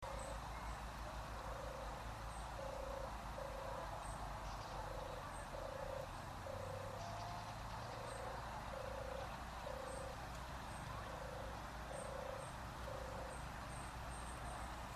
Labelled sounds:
European Turtle Dove (Streptopelia turtur)
- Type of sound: song
- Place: Sítio de Cabanas, São Vicente, Braga, Braga, Portugal
- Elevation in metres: 150
- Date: 2019-05-17 11:24